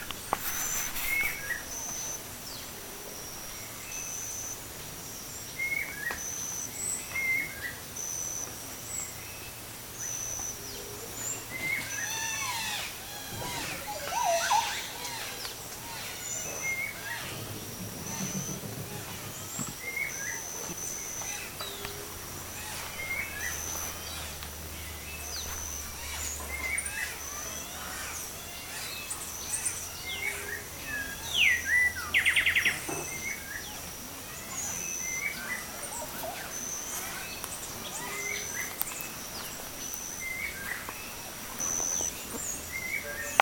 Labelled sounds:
Black-throated Wren (Pheugopedius atrogularis)
- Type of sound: call
- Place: Rancho Naturalista, Costa Rica
- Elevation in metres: 1000
- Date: 2018-03-09 09:30